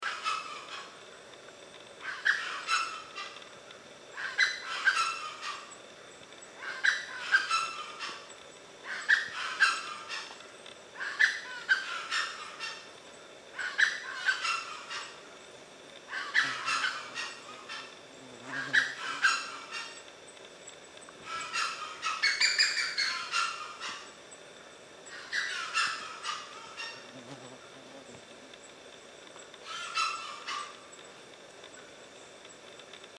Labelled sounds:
Grey Junglefowl (Gallus sonneratii)
- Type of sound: call
- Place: Sancordem VP (near Aglote), South Goa, Goa, India
- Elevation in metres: 110
- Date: 2014-06-04 09:00
- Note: Was the recording modified significantly? No Habitat: Thick Moist Evergreen Forest, with a few deciduous elements with lot of understory vegetation Behavior: Bird not seen properly, just could make out flashes of brown and grey (?) The specimen was scampering around upon approach instead of flying. Looked a bit smaller than a Red Spurfowl